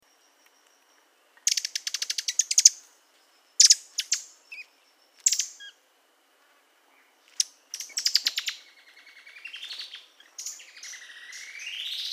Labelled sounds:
Striped Woodcreeper (Xiphorhynchus obsoletus)
- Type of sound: call
- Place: Brazil Cristalino Jungle Lodge, MT, Brazil
- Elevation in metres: 250
- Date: 2009-10-18 09:55